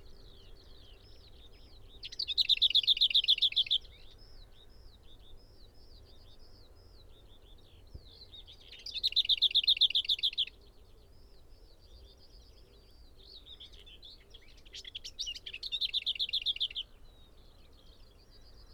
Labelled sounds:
Lesser Whitethroat (Curruca curruca)